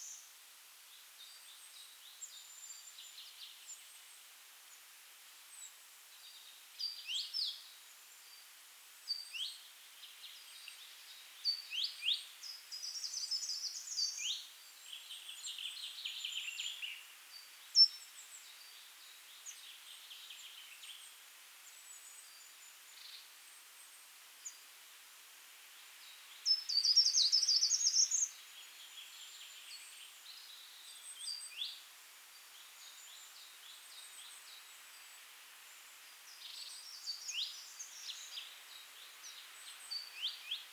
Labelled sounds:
Short-toed Treecreeper (Certhia brachydactyla)
- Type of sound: song